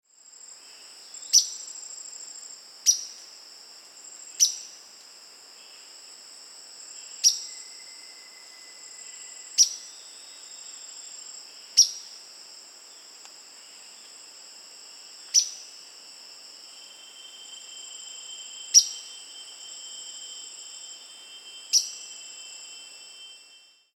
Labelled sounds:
Short-billed Leaftosser (Sclerurus rufigularis)
- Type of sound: call
- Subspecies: fulvigularis
- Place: French Guiana Reserve Naturelle de la Trinite, French Guiana
- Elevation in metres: 120
- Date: 2009-10-19